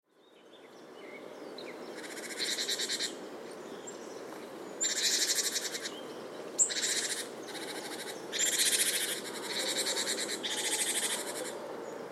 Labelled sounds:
Great Tit (Parus major)
- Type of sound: alarm call, call
- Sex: male
- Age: adult
- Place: Piñeiral do faro, Illa de Arousa, Galicia, Spain
- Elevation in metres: 10
- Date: 2023-02-20 12:30
- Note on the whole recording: Winter flock